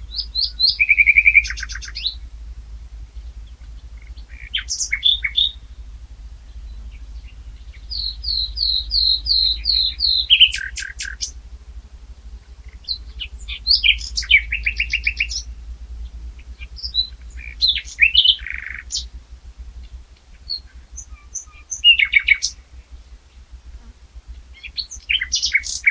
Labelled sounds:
Common Nightingale (Luscinia megarhynchos)
- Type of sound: song